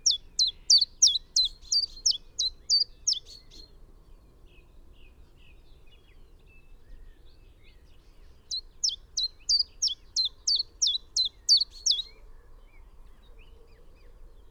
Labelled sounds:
Common Chiffchaff (Phylloscopus collybita)
- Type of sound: song